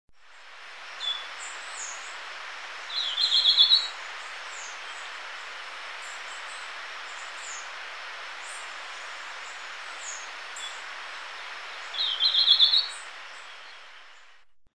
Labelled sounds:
Choco Tyrannulet (Zimmerius albigularis)
- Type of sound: dawn song
- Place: Santo Domingo: 'Tinalandia', Ecuador
- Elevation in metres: 800